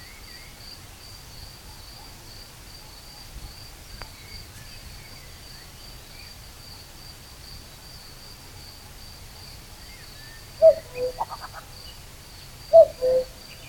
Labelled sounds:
Common Cuckoo (Cuculus canorus)
- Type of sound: song